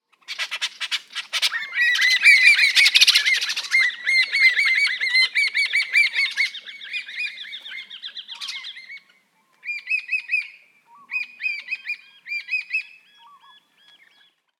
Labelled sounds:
Chestnut-crowned Babbler (Pomatostomus ruficeps)
- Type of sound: call
- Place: Tibooburra, New South Wales, Australia
- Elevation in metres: 170
- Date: 2016-09-06 08:00